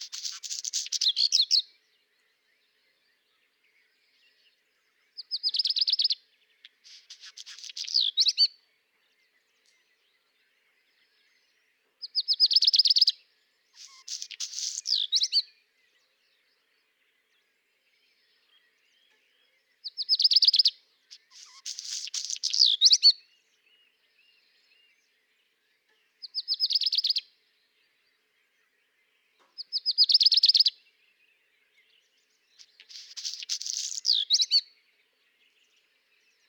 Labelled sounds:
Black Redstart (Phoenicurus ochruros)
- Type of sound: song